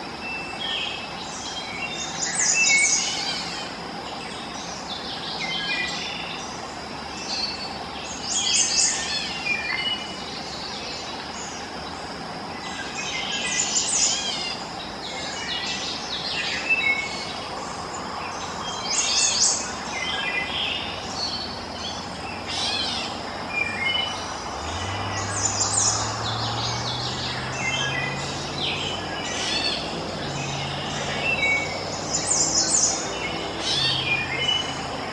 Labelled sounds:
American Redstart (Setophaga ruticilla)
- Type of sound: song